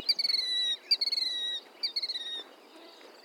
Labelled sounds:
Killdeer (Charadrius vociferus)
- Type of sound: alarm call
- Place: Burrage Pond Wildlife Management Area, Hanson, Plymouth County, Massachusetts, United States
- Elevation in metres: 50
- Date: 2010-05-23